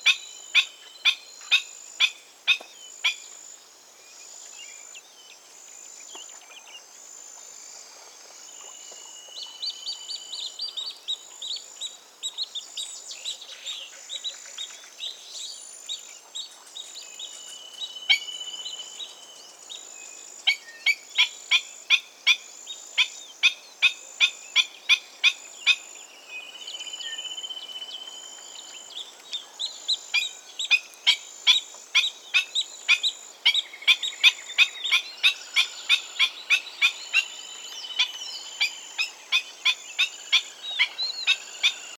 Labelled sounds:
Black-winged Stilt (Himantopus himantopus)
- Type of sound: alarm call